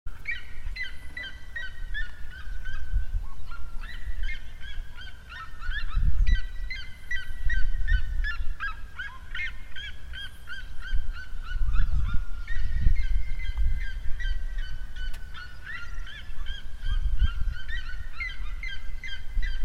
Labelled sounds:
Red-legged Seriema (Cariama cristata)
- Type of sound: song
- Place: Botucatu, São Paulo, Brazil
- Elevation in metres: 850
- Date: 2018-04-22 09:00